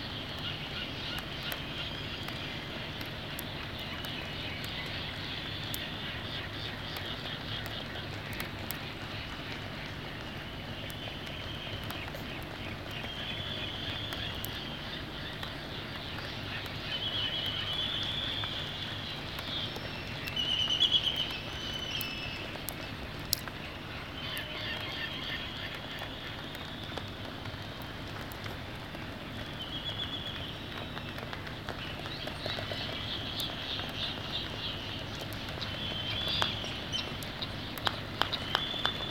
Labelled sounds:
Laysan Albatross (Phoebastria immutabilis)